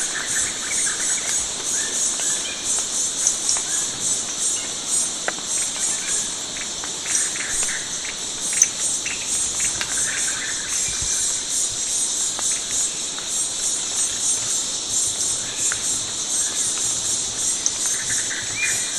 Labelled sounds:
Tanzanian Illadopsis (Illadopsis distans)